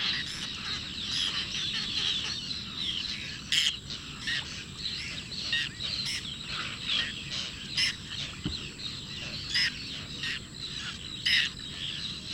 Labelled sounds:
Whiskered Tern (Chlidonias hybrida)